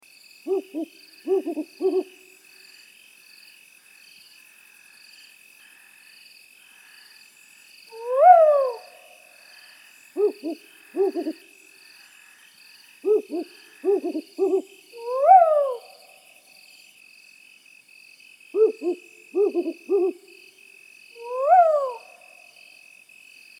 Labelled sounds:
African Wood Owl (Strix woodfordii)
- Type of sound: duet
- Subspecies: woodfordii
- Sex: female, male
- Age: adult
- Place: Pafuri, Chicualacuala, Gaza, Mozambique
- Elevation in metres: 200
- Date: 1965-12-23 04:00